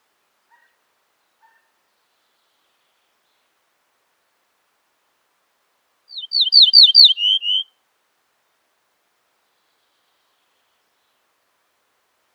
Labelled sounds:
Ortolan Bunting (Emberiza hortulana)
- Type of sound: song